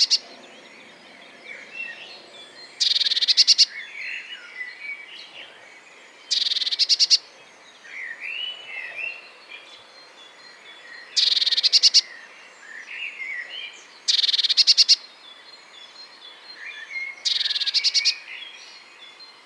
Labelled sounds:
Eurasian Blue Tit (Cyanistes caeruleus)
- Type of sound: song